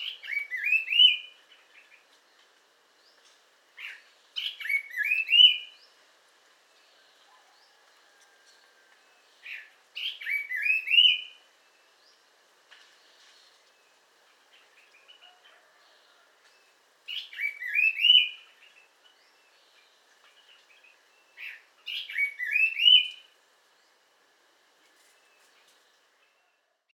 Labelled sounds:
White-chested Babbler (Pellorneum rostratum)
- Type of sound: song